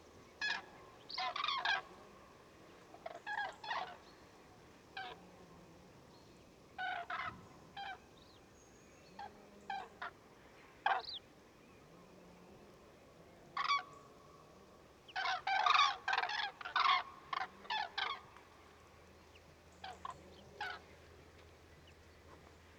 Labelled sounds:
Common Crane (Grus grus)
- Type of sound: flight call